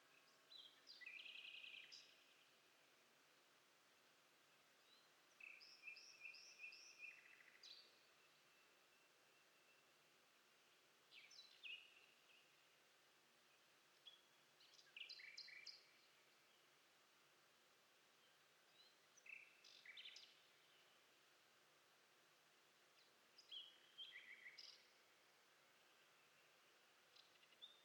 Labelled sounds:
Common Nightingale (Luscinia megarhynchos)
- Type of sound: song
- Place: Baix Camp (near Riudecols), Tarragona, Catalunya, Spain
- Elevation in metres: 320
- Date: 2020-04-14 05:30